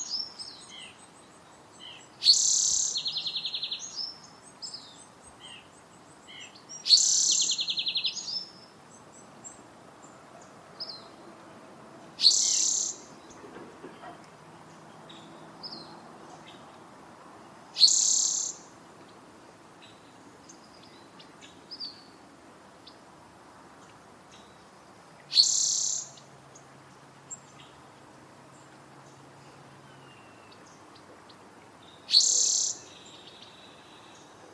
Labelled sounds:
Spotted Towhee (Pipilo maculatus)
- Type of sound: song